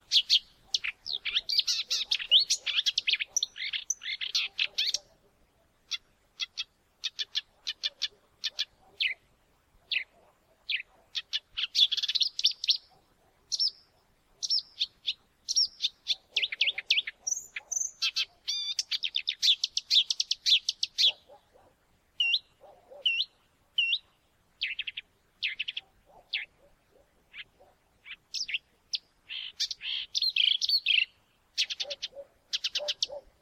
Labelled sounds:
Marsh Warbler (Acrocephalus palustris)
- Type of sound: song
- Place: Gmina Radków, Lower Silesian Voivodeship (near Radków), Kłodzko County, Lower Silesian Voivodeship, Poland
- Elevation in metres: 400
- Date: 2014-06-04 23:45